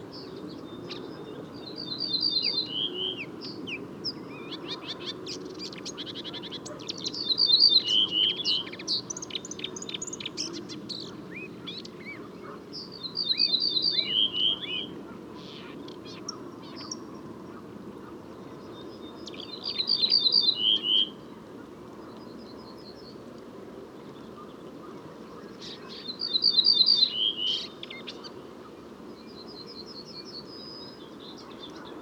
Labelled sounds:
Ortolan Bunting (Emberiza hortulana)
- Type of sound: song
- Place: Glūdas pagasts, Latvia
- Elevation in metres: 10
- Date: 2007-06-07 22:14